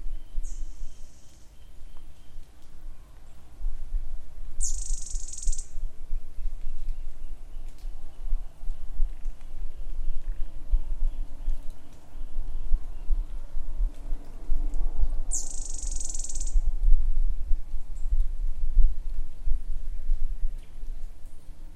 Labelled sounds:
Cinnamon Flycatcher (Pyrrhomyias cinnamomeus)
- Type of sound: song